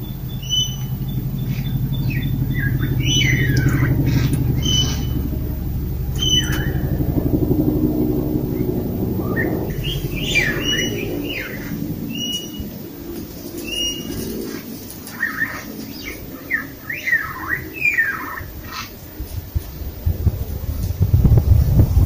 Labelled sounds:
Satin Bowerbird (Ptilonorhynchus violaceus)
- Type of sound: song